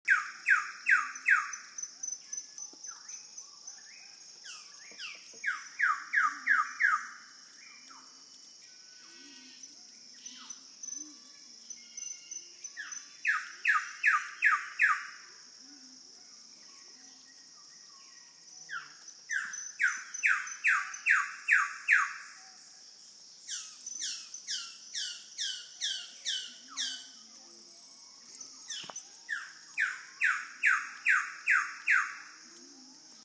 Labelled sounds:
Wilson's Bird-of-paradise (Diphyllodes respublica)
- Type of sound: call, song
- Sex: male
- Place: Selat Sagawin, Kabupaten Raja Ampat, Papua Barat, Indonesia
- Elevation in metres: 30
- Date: 2018-03-29 06:30